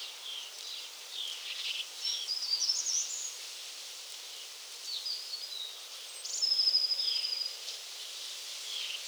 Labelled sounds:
Short-toed Treecreeper (Certhia brachydactyla)
- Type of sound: call, duet
- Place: Santa Coloma de Queralt, Catalunya, Spain
- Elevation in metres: 700
- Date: 2023-03-05 13:30